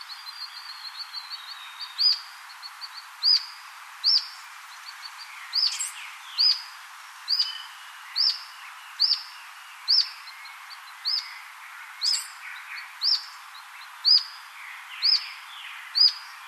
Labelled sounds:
Rough-legged Tyrannulet (Phyllomyias burmeisteri)
- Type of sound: call